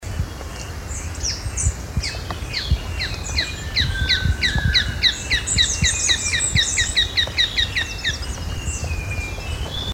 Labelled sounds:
Spillmann's Tapaculo (Scytalopus spillmanni)
- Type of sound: song
- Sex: female
- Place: Pichincha: Tandayapa ridge 3 km SSW Tandayapa, Ecuador
- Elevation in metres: 2250
- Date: 1997-12-07 06:00